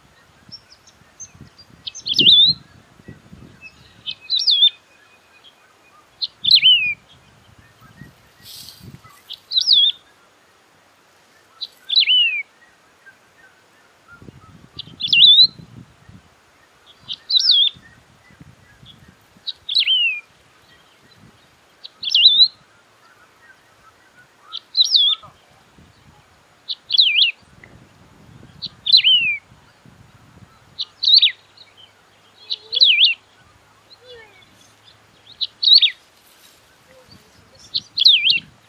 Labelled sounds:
Wedge-tailed Grass Finch (Emberizoides herbicola)
- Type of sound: song